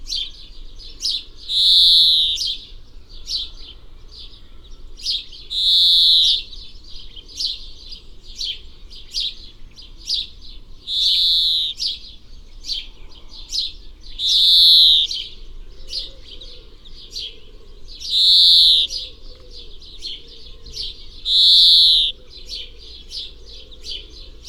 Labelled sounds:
European Greenfinch (Chloris chloris)
- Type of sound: call